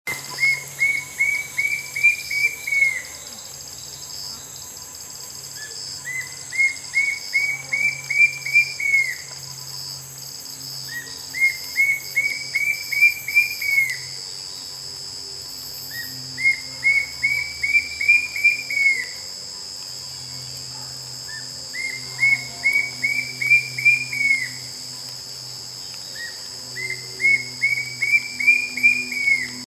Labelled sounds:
Citron-bellied Attila (Attila citriniventris)
- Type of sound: song
- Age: adult
- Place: San Vicente del Caguán, Caqueta, Colombia
- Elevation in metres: 260
- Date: 2021-02-04 09:00